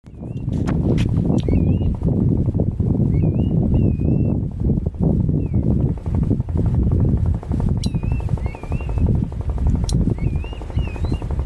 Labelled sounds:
Grey Plover (Pluvialis squatarola)
- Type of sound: call, duet
- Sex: female, male
- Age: adult
- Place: Frazerganj, South 24 Parganas, West Bengal, India
- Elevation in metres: 0
- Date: 2021-10-09 16:00
- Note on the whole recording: Bay of Bengal shore. At the end of low-tide. 2 birds calling at each other from opposite mud flats